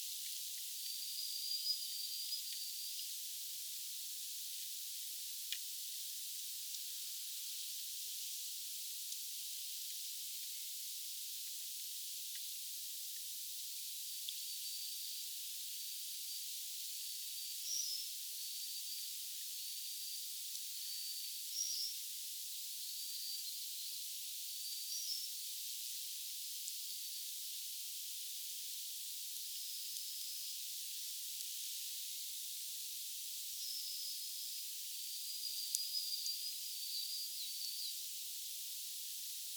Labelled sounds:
Common Sandpiper (Actitis hypoleucos)
- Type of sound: call
- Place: Baikal Ringing Station, Tankhoy, Irkutsk, Russian Federation
- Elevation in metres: 440
- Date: 2018-05-23 15:34
- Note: Volume increase and aggressive high pass using Audacity